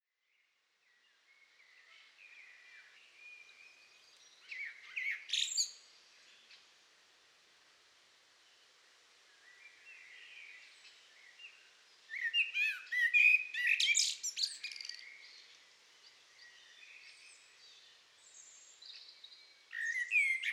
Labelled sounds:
Common Blackbird (Turdus merula)
- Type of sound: song
- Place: Hoenderloo, Apeldoorn, Gelderland, Netherlands
- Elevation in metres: 60
- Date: 2022-05-10 18:08